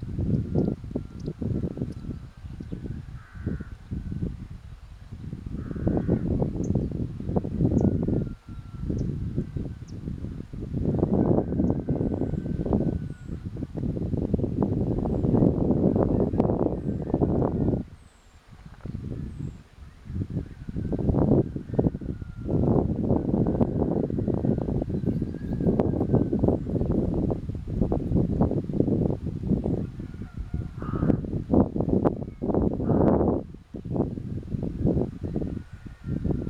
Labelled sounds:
Rook (Corvus frugilegus)
- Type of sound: flight call